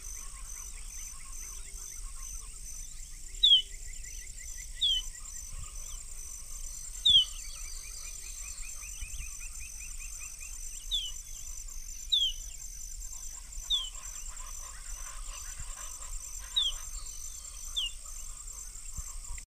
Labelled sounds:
Plumbeous Seedeater (Sporophila plumbea)
- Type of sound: call